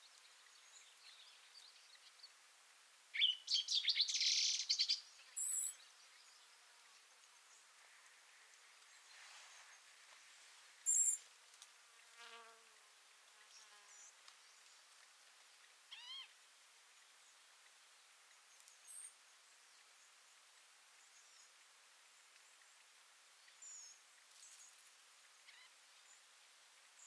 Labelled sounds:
Green-tailed Towhee (Pipilo chlorurus)
- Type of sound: song